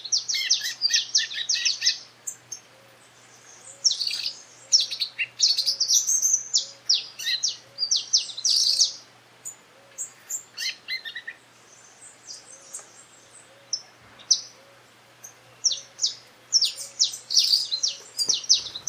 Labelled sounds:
Violaceous Euphonia (Euphonia violacea)
- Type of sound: song